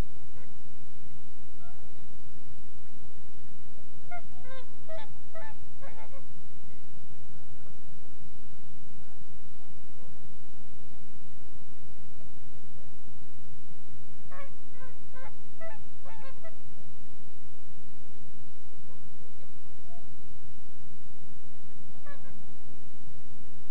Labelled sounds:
Whooper Swan (Cygnus cygnus)
- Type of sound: nocturnal flight call